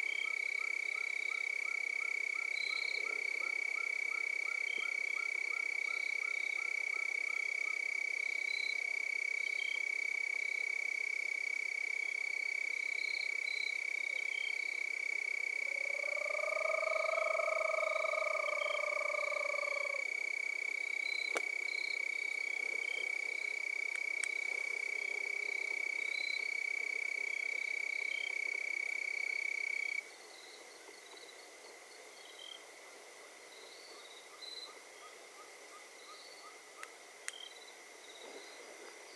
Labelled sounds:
Eastern Screech Owl (Megascops asio)
- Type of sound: song